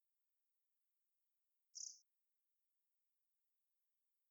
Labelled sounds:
European Pied Flycatcher (Ficedula hypoleuca)
- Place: Avrillé, Maine-et-Loire, Pays de la Loire, France
- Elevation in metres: 30
- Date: 2019-09-03 06:02